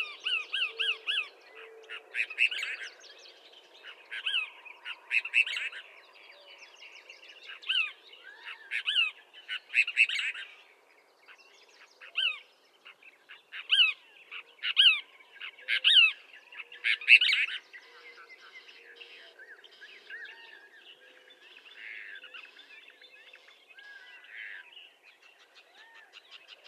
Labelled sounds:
Cassin's Kingbird (Tyrannus vociferans)
- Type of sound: dawn song